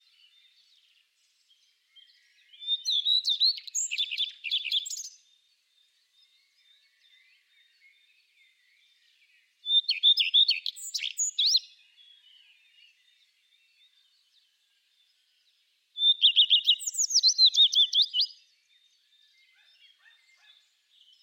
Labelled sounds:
Common Redstart (Phoenicurus phoenicurus)
- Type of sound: song
- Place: Tregnago, Province of Verona, Veneto, Italy
- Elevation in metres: 650
- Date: 2012-06-02 07:00